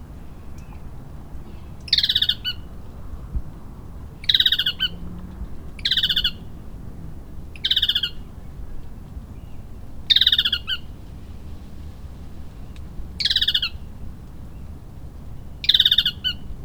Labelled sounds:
Magellanic Tapaculo (Scytalopus magellanicus)
- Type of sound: call, song
- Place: Puerto Montt, Llanquihue, Los Lagos, Chile
- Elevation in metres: 80
- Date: 2024-03-23 08:30
- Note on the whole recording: 8:30 AM con dia de lluvia parcial, dentro de un bosque, no se ve